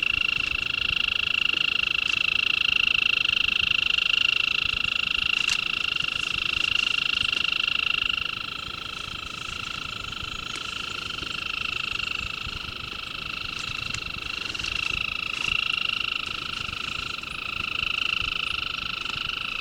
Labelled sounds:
Spillmann's Tapaculo (Scytalopus spillmanni)
- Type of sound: song